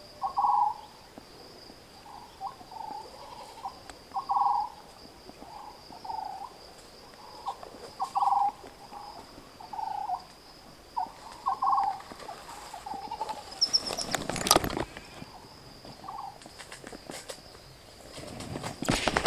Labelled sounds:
Socotra Scops Owl (Otus socotranus)
- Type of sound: call